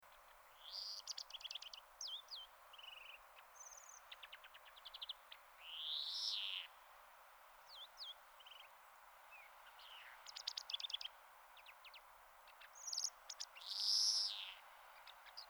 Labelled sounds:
European Greenfinch (Chloris chloris)
- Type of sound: song
- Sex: male
- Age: adult
- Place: Stange, Hedmark, Norway
- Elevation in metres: 150
- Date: 2021-02-21 14:20
- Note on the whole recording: High pass filtered